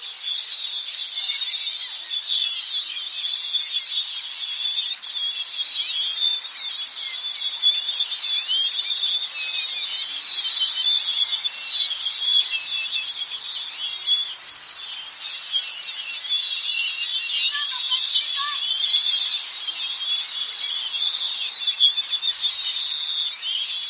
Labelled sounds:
Yellow-hooded Blackbird (Chrysomus icterocephalus)